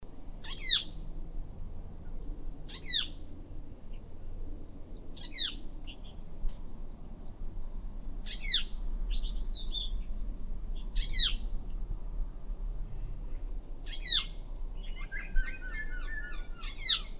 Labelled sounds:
Blue-capped Ifrit (Ifrita kowaldi)
- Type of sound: call
- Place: Kumul Lodge, Enga province, Papua New Guinea
- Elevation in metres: 2800
- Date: 2019-07-27 07:30
- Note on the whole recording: Recorded with Wildlife Acoustics SM4 positioned approximately 1m above ground at edge of forest. Recorded as 16bit 38kHz wav file and converetd to variable bit MP3 Sound normalized to -3dB and low frequency noise reduced